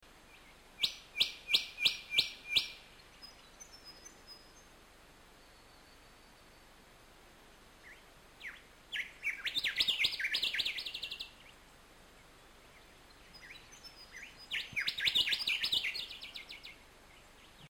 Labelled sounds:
Rufous Whistler (Pachycephala rufiventris)
- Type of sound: call
- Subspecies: rufiventris
- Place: Bunyip State Park, Australia
- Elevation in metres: 140
- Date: 2016-11-27 10:00
- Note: A bird calling from trees beside a track